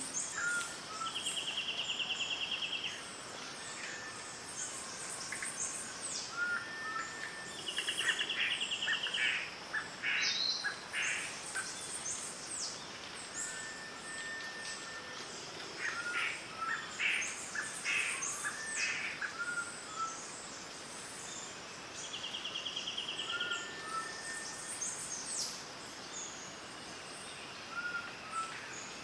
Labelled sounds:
Large-headed Flatbill (Ramphotrigon megacephalum)
- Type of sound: song
- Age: adult
- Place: Tapete verde - Parauapebas, Pará, Brazil
- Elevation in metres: 170
- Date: 2023-09-08 6:38
- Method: in the hand